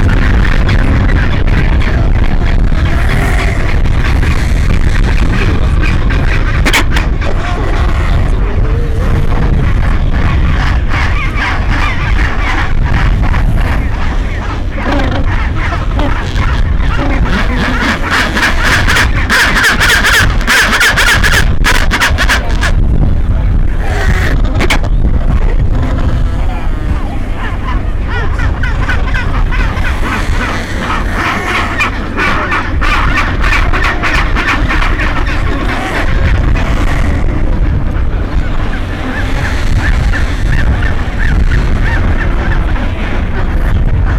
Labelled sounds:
Chinstrap Penguin (Pygoscelis antarcticus)